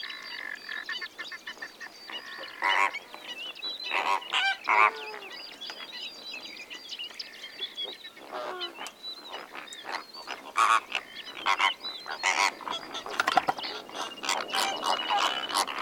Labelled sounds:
Greater Flamingo (Phoenicopterus roseus)
- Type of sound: call